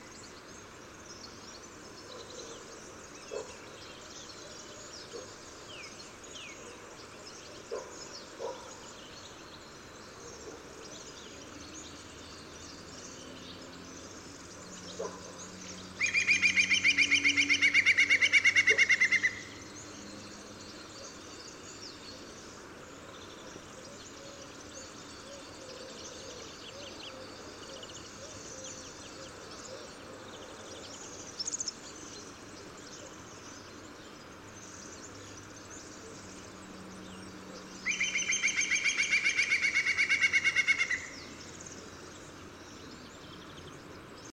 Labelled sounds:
Iberian Green Woodpecker (Picus sharpei)
- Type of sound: song